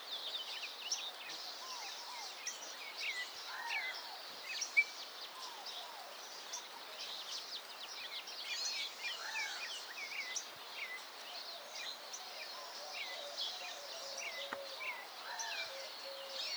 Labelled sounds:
Scott's Oriole (Icterus parisorum)
- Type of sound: song